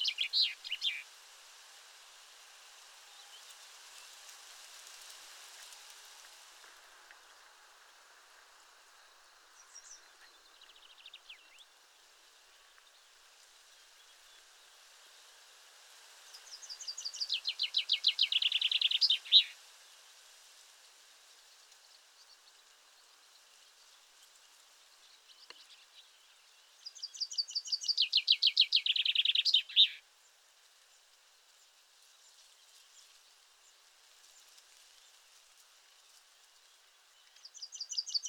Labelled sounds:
Common Chaffinch (Fringilla coelebs)
- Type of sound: song